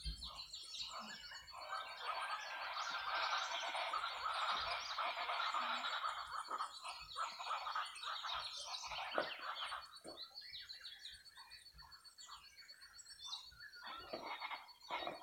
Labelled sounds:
Colombian Chachalaca (Ortalis columbiana)